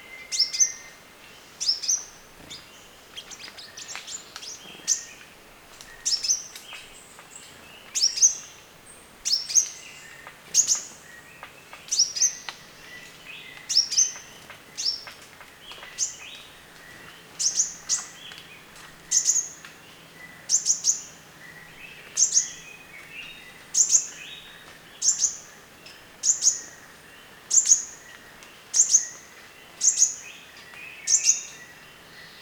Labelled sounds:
Crimson Sunbird (Aethopyga siparaja)